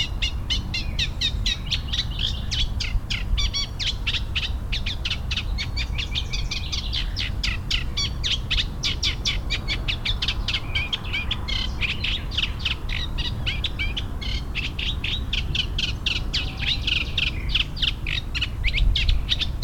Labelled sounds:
Eurasian Reed Warbler (Acrocephalus scirpaceus)
- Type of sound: song